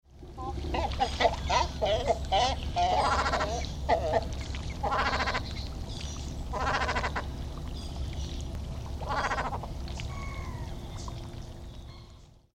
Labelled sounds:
Great Cormorant (Phalacrocorax carbo)
- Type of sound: call
- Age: adult, juvenile
- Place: Praia de Mañóns, Boiro, Galicia, Spain
- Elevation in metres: 0
- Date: 2022-12-06 12:30
- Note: Guttural calls of two cormorants drying their wings on the rocks